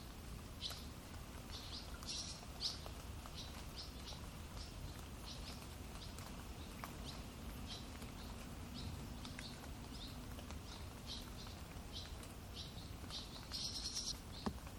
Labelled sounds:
Barn Swallow (Hirundo rustica)
- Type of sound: call, song
- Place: Region Hannover (near Uetze), Niedersachsen, Germany
- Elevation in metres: 50
- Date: 2021-08-19 12:06